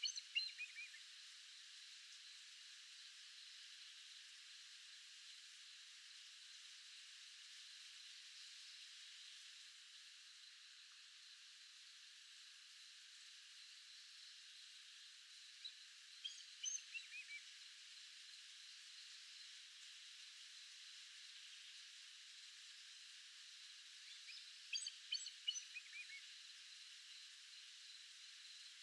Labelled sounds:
Common Black Hawk (Buteogallus anthracinus)
- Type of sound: call